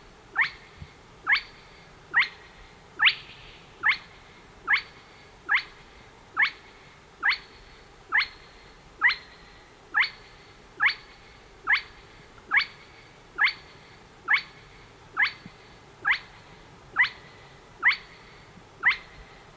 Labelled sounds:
Spotted Crake (Porzana porzana)
- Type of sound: song